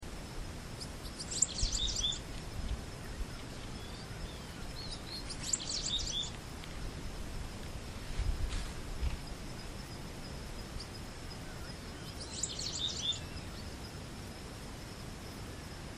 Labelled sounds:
Purple-throated Euphonia (Euphonia chlorotica)
- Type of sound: song
- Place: Banhado do Maçarico, Rio Grande, Rio Grande do Sul, Brazil
- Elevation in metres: 18
- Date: 2012-05-01 12:00
- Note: After playback; female singing; in forest patch adjacent to sawgrass wetland and grassland